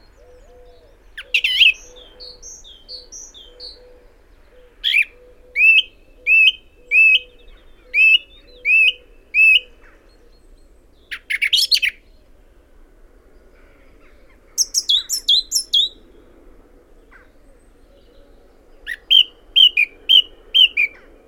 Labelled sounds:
Song Thrush (Turdus philomelos)
- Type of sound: song